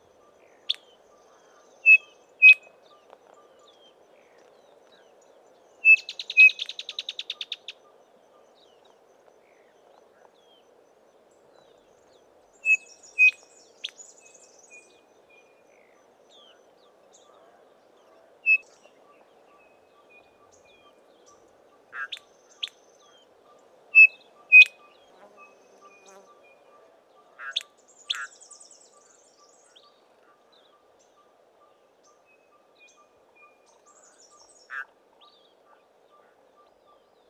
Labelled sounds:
Chinspot Batis (Batis molitor)
- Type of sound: song